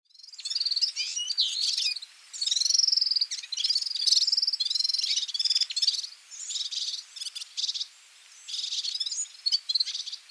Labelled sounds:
Red-fronted Serin (Serinus pusillus)
- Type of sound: call
- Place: Balshoye Almatinskyi Ozera and further down to Almaty, Kazakhstan
- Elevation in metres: 2200
- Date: 2013-07-17 09:00
- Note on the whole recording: Mostly juveniles calling while foraging. Also adults feeding juveniles